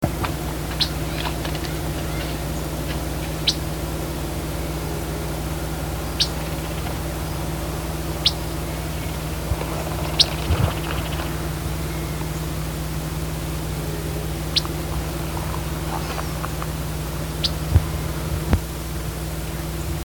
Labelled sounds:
Red-breasted Chat (Granatellus venustus)
- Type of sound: call
- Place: Panuco Road, Sinaloa, Mexico
- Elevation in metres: 1500
- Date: 2005-12-24 10:00
- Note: female calling after playback